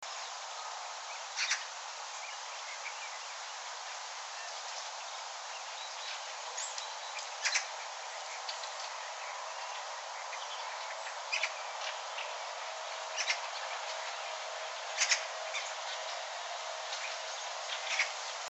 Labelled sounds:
Eurasian Magpie (Pica pica)
- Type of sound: call
- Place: Laajakallio, Kirkkonummi, Uusimaa, Finland
- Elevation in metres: 30
- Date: 2015-10-07 15:06